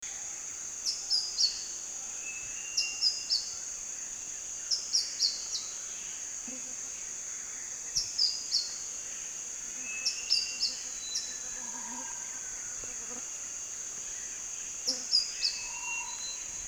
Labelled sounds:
Green-throated Sunbird (Chalcomitra rubescens)
- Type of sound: call
- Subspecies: rubescens
- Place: Kakamega National Park, Kakamega, Kenya
- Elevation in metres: 1600
- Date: 2020-03-01 09:00